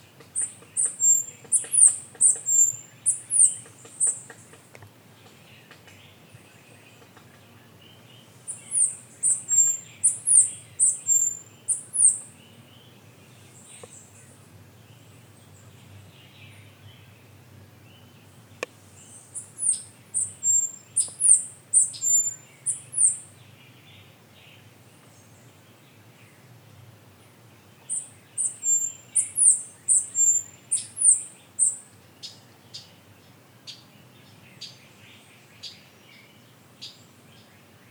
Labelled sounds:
Puerto Rican Spindalis (Spindalis portoricensis)
- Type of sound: song
- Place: Maricao State Forest, Maricao, Puerto Rico
- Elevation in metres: 750
- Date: 2014-03-09 11:23
- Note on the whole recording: Extended cut of primary song. Bird perched in view along trail, fairly high near underside of canopy. Signal amplified a few dB. Habitat is humid montane forest